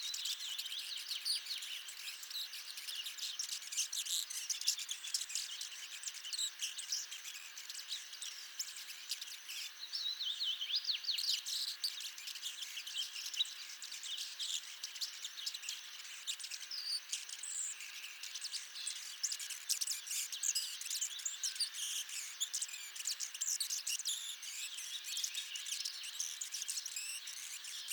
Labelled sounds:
Sparkling-tailed Woodstar (Tilmatura dupontii)
- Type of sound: subsong